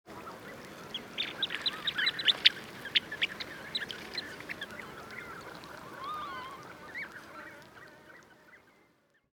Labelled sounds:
Little Stint (Calidris minuta)
- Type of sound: call
- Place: Beijershamn, Öland, Sweden
- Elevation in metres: 0
- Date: 2014-05-30 15:57